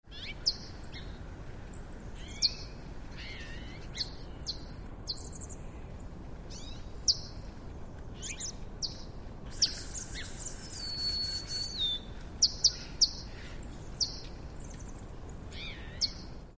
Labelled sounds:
Golden-crowned Sparrow (Zonotrichia atricapilla)
- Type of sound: call, song
- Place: Samish Island, Skagit Co., WA, United States
- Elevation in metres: 10
- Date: 2009-12-26 15:30